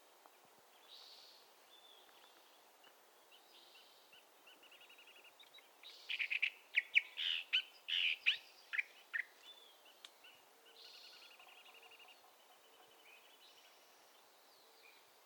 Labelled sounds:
California Thrasher (Toxostoma redivivum)
- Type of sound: song